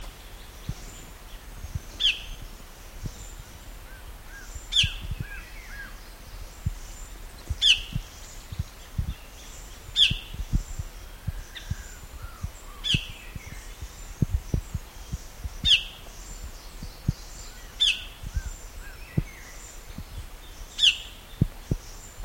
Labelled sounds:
Colombian Mountain Grackle (Macroagelaius subalaris)
- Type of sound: call
- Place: Soatá, Alto Onzaga, Santander, Colombia
- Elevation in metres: 2500
- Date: 2005-10-04 9:02